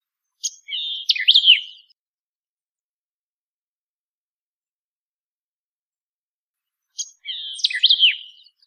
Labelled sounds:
White-eyed Vireo (Vireo griseus)
- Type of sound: song
- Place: Francis Marion National Forest (near McClellanville), Charleston, South Carolina, United States
- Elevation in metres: 10
- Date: 2013-04-09 11:00
- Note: Small bird singing in an azalé